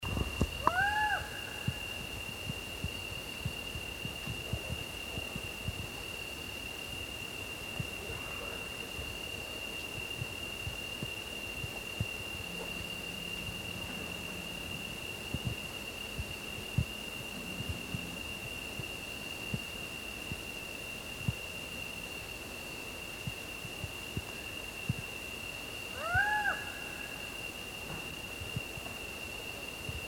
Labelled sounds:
Black-banded Owl (Strix huhula)
- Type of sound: call
- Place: Napo: 'Cabañas San Isidro', 1-2 km SW Cosanga, Ecuador
- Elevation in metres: 2050
- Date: 2005-02-18 19:00
- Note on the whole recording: Garden and pasture near humid forest